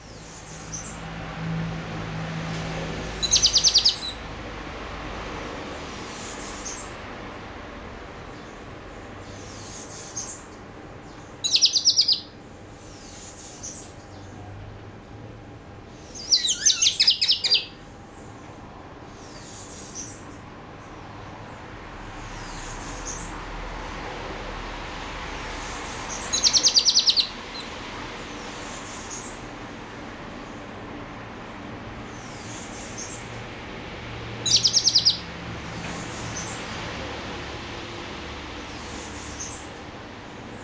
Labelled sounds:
Carib Grackle (Quiscalus lugubris)
- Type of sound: song
- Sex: female
- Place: Bouillante, Basse-Terre, France
- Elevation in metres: 5
- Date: 2016-03-16 10:28
- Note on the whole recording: recording selection and formatting: Olivier Dufour Song of a female Quiscalus lugubris after mating. It's cleaning itself road and human activities in background